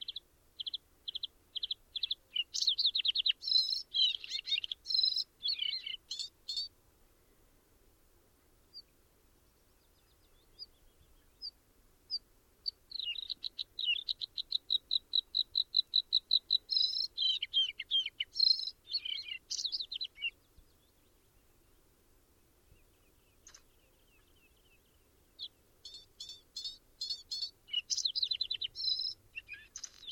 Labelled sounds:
Bluethroat (Luscinia svecica)
- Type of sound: song